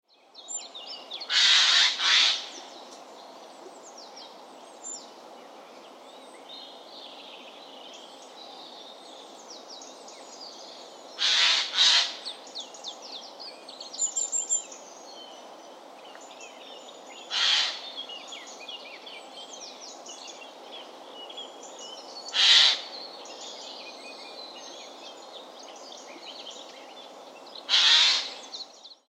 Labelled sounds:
Eurasian Jay (Garrulus glandarius)
- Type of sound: call
- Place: Veiga de Pedramarrada, Carnota, Galicia, Spain
- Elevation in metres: 10
- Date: 2022-03-19 13:00